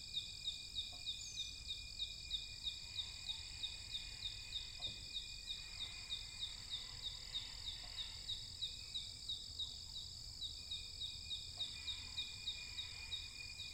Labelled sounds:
Sulphur-crested Cockatoo (Cacatua galerita)
- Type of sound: call, flight call
- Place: Danbulla, Tablelands Regional, Queensland, Australia
- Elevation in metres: 700
- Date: 2010-10-05 17:00